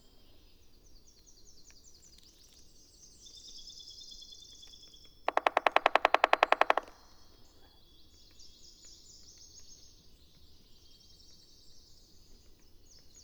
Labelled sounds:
American Three-toed Woodpecker (Picoides dorsalis)
- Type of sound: drumming